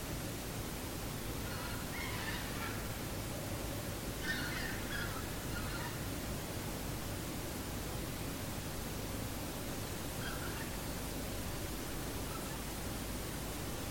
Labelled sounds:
Greater White-fronted Goose (Anser albifrons)
- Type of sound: nocturnal flight call
- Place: Fléron, Liège, Wallonie, Belgium
- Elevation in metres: 200
- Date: 2021-11-23 01:36
- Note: Migrating birds